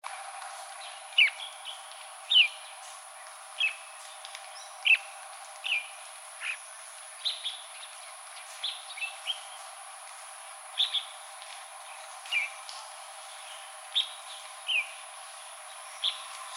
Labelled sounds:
Red-whiskered Bulbul (Pycnonotus jocosus)
- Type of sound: call
- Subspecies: jocosus
- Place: Sun Yat-sen University, Guangzhou Shi, Guangdong Sheng, China
- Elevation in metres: 20
- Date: 2014-08-13 07:00